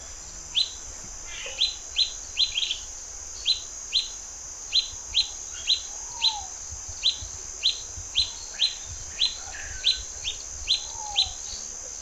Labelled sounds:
Sooty-headed Tyrannulet (Phyllomyias griseiceps)
- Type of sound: call
- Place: Caracaraí, Roraima, Brazil
- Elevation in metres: 100
- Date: 2016-01-20 10:30